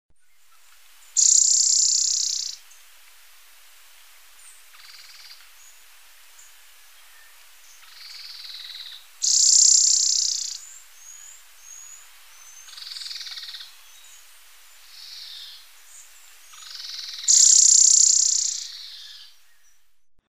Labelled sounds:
White-sided Flowerpiercer (Diglossa albilatera)
- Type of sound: song
- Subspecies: albilatera
- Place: Pichincha: Tandayapa ridge 3 km SSW Tandayapa, Ecuador
- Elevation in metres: 2100